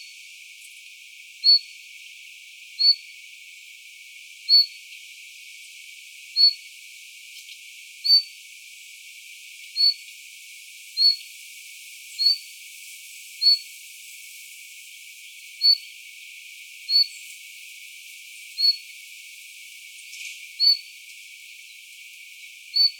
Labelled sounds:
Thrush Nightingale (Luscinia luscinia)
- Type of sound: alarm call